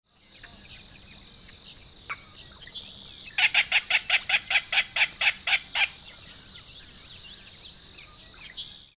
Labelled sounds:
Least Bittern (Ixobrychus exilis)
- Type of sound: call
- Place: Ochopee, Collier County, Florida, United States
- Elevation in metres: 0
- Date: 2022-02-25 06:58
- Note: rack rack